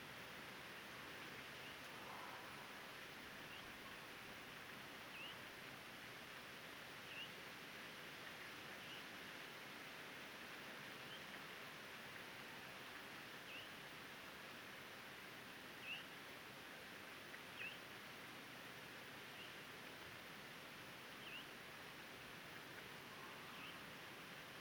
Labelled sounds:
Spotted Redshank (Tringa erythropus)
- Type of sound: call, flight call, nocturnal flight call
- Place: Marck, Pas-de-Calais, Hauts-de-France, France
- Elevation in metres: 0
- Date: 2018-10-11 05:28
- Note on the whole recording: best heard around 45/50sec